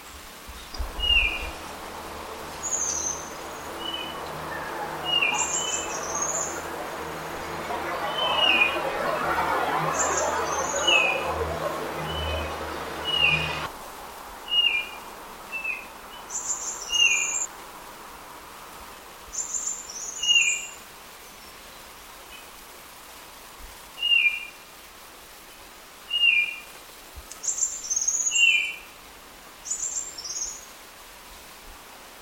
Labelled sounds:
Silver-breasted Broadbill (Serilophus lunatus)
- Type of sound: call